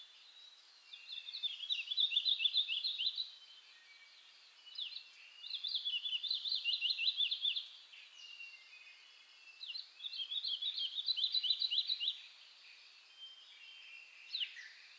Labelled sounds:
Painted Whitestart (Myioborus pictus)
- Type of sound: dawn song